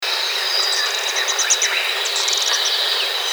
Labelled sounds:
Seram Swiftlet (Aerodramus ceramensis)
- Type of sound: flight call
- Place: Seram: Trans-Seram Highway, just below pass towards Ambon, Indonesia
- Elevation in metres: 1100
- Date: 2012-08-26 07:00